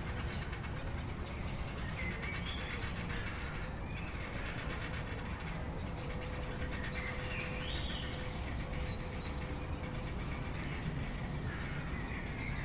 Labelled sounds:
Grey Heron (Ardea cinerea)